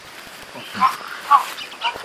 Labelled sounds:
Rufescent Tiger Heron (Tigrisoma lineatum)
- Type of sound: flight call
- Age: adult
- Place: Setor Samambaia, mata seca, perto da UFG-Agronomia, Goiânia-Goiás, Brazil
- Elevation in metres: 750
- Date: 2019-10-10 9:05